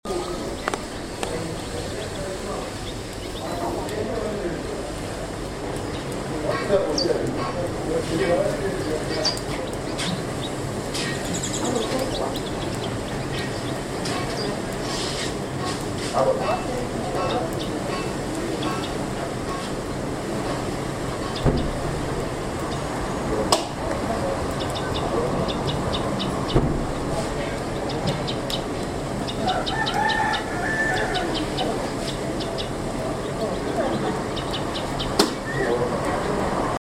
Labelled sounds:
Carmelite Sunbird (Chalcomitra fuliginosa)
- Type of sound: call
- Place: Jomoro, Western, Ghana
- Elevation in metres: 0
- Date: 2013-03-29 17:30
- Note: Calling from Bougainvillaea hedge by the hotel